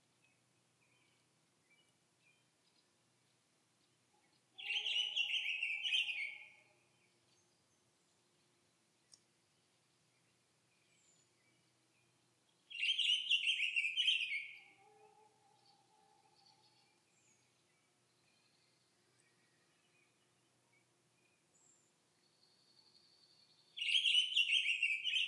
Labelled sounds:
Pine Grosbeak (Pinicola enucleator)